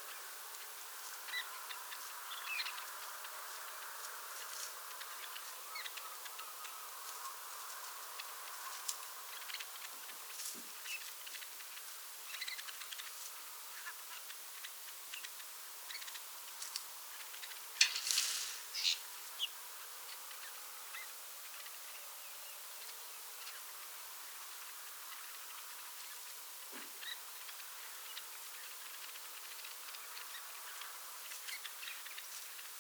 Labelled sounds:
Snow Bunting (Plectrophenax nivalis)